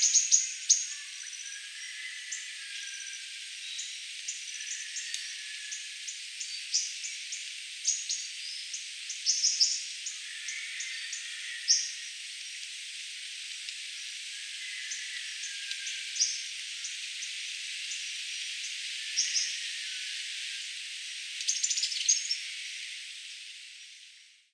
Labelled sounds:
Copper-throated Sunbird (Leptocoma calcostetha)